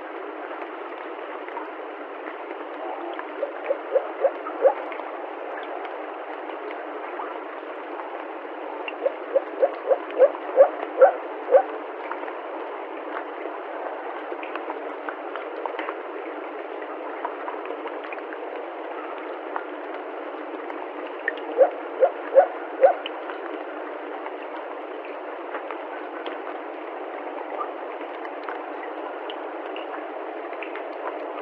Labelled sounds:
Moor Frog (Rana arvalis)
- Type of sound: advertisement call